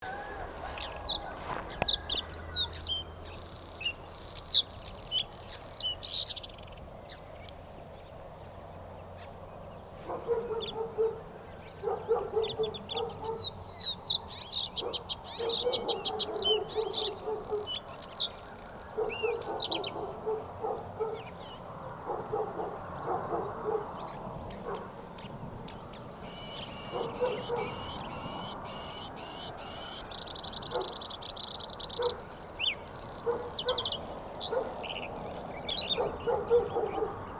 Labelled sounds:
Bluethroat (Luscinia svecica)
- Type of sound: song
- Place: Sharlyksky District, Orenburgskaya oblast, Russian Federation
- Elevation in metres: 160
- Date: 2014-04-27 06:00